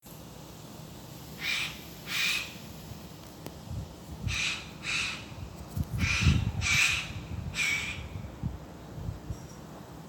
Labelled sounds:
Great Bowerbird (Chlamydera nuchalis)
- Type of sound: song
- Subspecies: nuchalis
- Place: Charles Darwin University, Darwin Municipality, Northern Territory, Australia
- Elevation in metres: 10
- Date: 2021-11-21 12:39